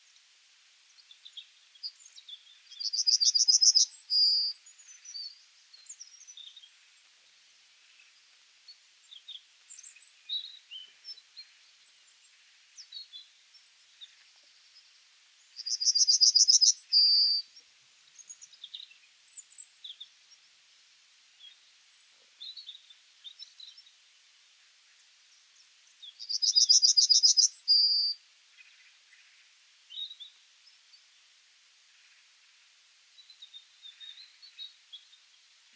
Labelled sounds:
Yellowhammer (Emberiza citrinella)
- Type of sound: song
- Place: Het Greveld, Netherlands
- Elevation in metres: 40
- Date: 2020-03-16 10:06